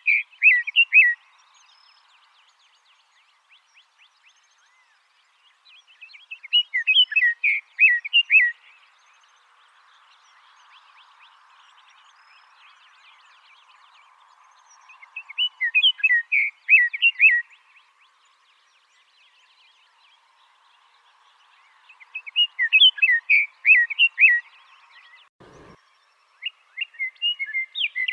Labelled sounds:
Scott's Oriole (Icterus parisorum)
- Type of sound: dawn song